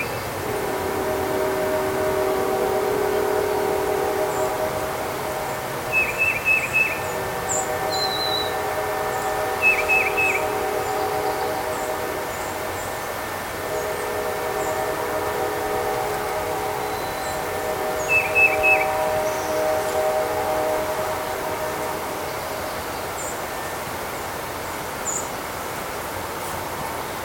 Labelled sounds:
Tufted Titmouse (Baeolophus bicolor)